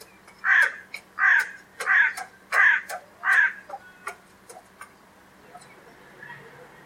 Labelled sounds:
Hooded Crow (Corvus cornix)
- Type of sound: call
- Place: Berlin-Kreuzberg, Germany
- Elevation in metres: 40
- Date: 2022-06-29 08:00